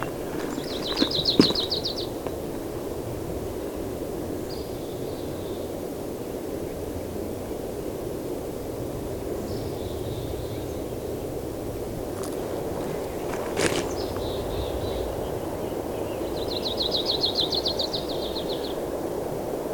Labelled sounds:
Grace's Warbler (Setophaga graciae)
- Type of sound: song
- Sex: male
- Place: Charlton Flat, Angeles National Forest, Los Angeles County, California, United States
- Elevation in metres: 1600
- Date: 2019-05-28 19:32
- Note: Recorded at a range of about 30 meters in an open forest while the bird was moving near the tops of some ponderosa pines. Unusual location for this species; uploaded primarily for documentation Equipment: Sony PCM-M10, Sennheiser ME62, and a Telinga 22 inch parabola hand-held. Edits: trimmed